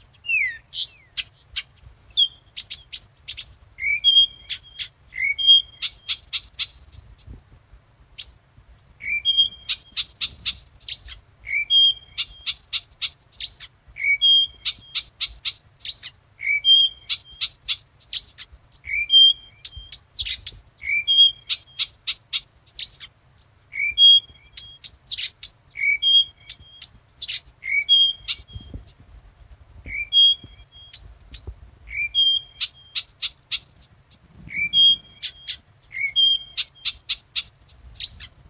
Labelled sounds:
Blyth's Reed Warbler (Acrocephalus dumetorum)